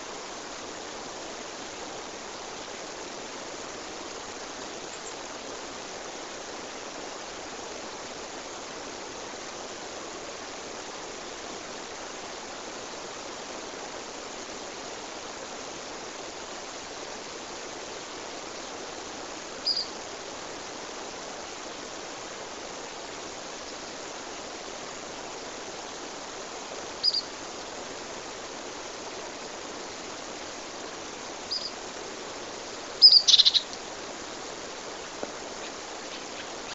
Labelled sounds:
Great Tit (Parus major)
- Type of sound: call